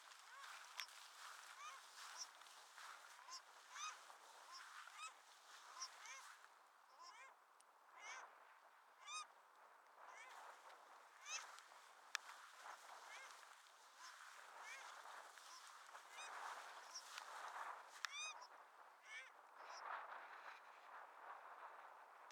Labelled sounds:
Paradise Shelduck (Tadorna variegata)
- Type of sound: call
- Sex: female, male
- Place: Lake Pukaki where Tasman River drains into it, near Glen Tanner, New Zealand
- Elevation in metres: 550
- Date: 2015-04-14 11:00